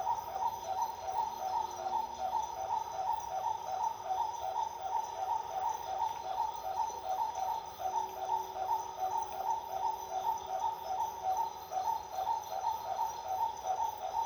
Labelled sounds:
Spot-winged Wood Quail (Odontophorus capueira)